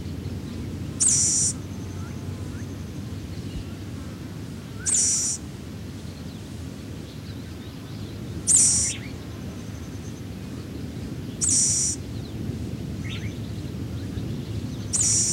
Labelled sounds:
Crimson-breasted Finch (Rhodospingus cruentus)
- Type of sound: song